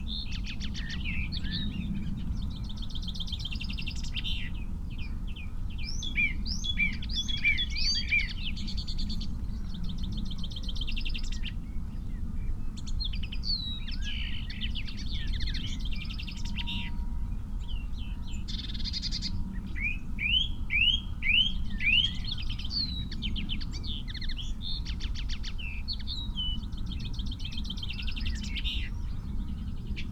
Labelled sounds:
Song Thrush (Turdus philomelos)
- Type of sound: song